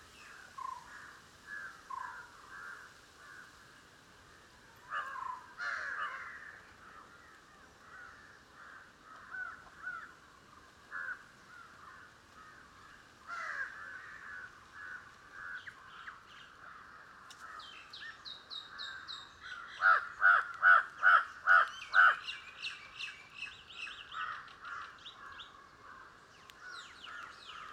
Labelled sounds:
Large-billed Crow (Corvus macrorhynchos)